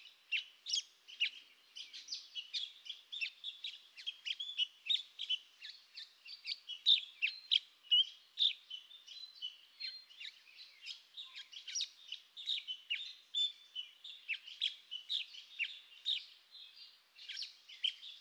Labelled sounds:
Black Bulbul (Hypsipetes leucocephalus)